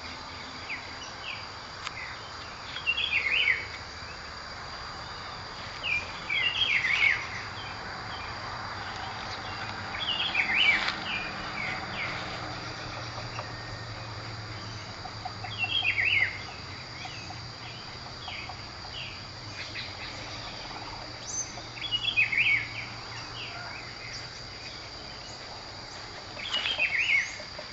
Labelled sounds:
Rufous-browed Peppershrike (Cyclarhis gujanensis)